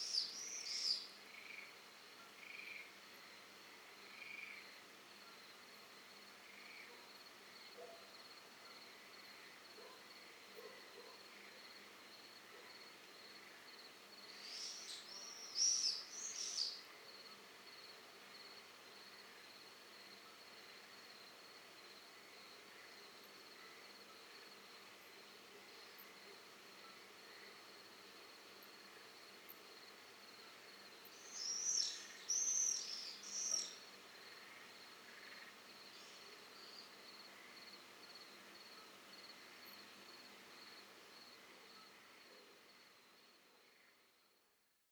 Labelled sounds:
Common Swift (Apus apus)
- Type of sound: nocturnal flight call